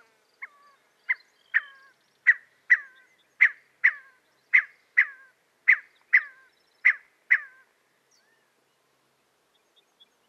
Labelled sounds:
Scaled Quail (Callipepla squamata)